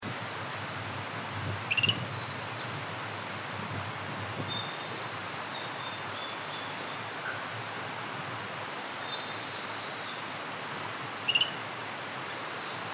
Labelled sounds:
Drab-breasted Bamboo Tyrant (Hemitriccus diops)
- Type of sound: song
- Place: Macaé de Cima, Nova Friburgo, RJ, Brazil
- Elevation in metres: 1300
- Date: 2014-10-04 10:39
- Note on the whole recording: Extended cut of occasional twittery 'song' from bird moving through bamboo along roadside on the way up to hilltop house. Noise below 100Hz filtered